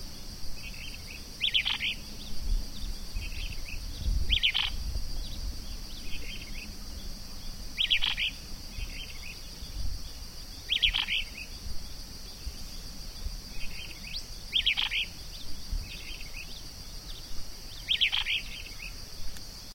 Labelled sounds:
Small-billed Elaenia (Elaenia parvirostris)
- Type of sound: song